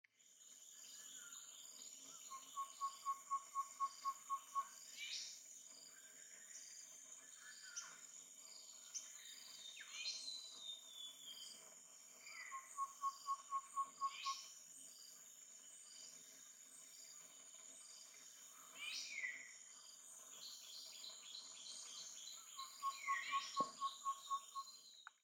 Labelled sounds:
Black-throated Babbler (Stachyris nigricollis)
- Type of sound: call
- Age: adult
- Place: Mersing (near Kahang), Johor, Malaysia
- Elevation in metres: 260
- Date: 2022-05-30 17:30